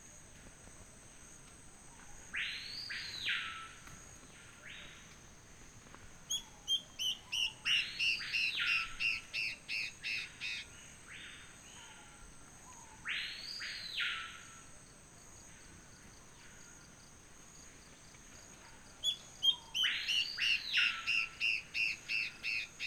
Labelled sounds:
Yellow-browed Antbird (Hypocnemis hypoxantha)
- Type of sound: song